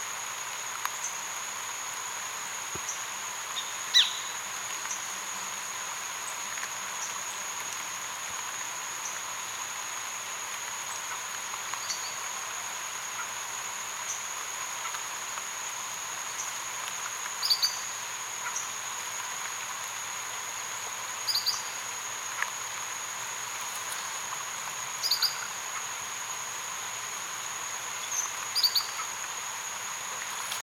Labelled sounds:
Grey-capped Flycatcher (Myiozetetes granadensis)
- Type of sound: call